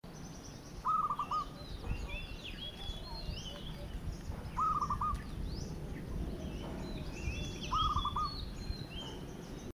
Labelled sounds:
Zebra Dove (Geopelia striata)
- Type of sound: call
- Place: ตำบล บางม่วง, อำเภอ ตะกั่วป่า, พังงา, Thailand
- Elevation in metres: 10
- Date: 2019-02-14 08:53